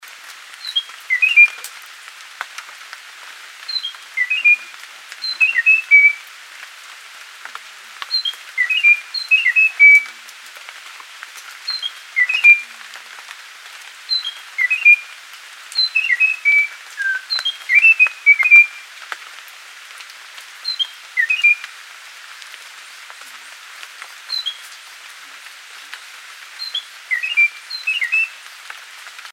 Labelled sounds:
Munchique Wood Wren (Henicorhina negreti)
- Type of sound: song
- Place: RNA Mirabilis-Swarovski, NW of Popayán, Cauca, Colombia
- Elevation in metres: 2400
- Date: 2005-03-04 09:00